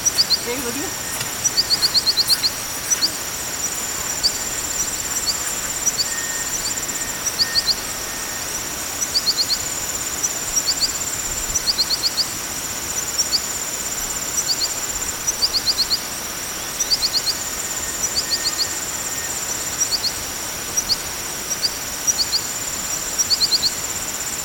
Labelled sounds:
American Goldfinch (Spinus tristis)
- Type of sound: call